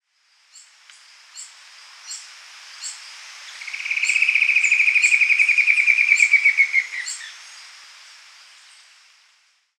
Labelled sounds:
Plain-brown Woodcreeper (Dendrocincla fuliginosa)
- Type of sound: song
- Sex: male
- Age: adult
- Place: Hotel Tinamú Birding Nature Reserve, Colombia
- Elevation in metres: 1200
- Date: 2022-07-09 08:00